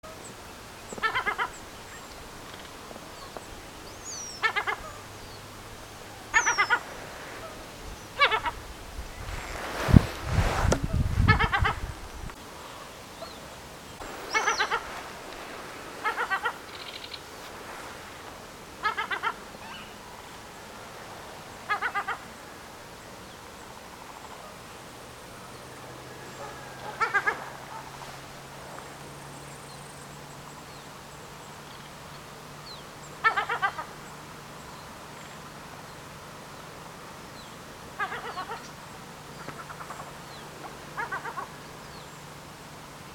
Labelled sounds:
Caspian Gull (Larus cachinnans)
- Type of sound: flight call
- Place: Kozlovskiy rayon, Chuvashia, Russian Federation
- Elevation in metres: 50
- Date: 2015-07-18 08:00